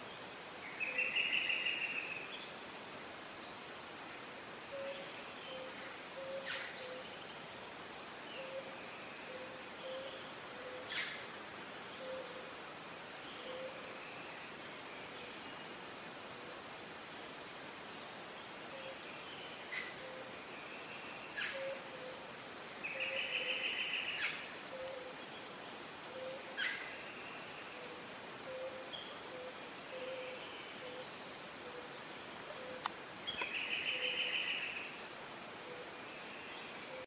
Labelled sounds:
Dusky Antbird (Cercomacroides tyrannina)
- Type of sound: song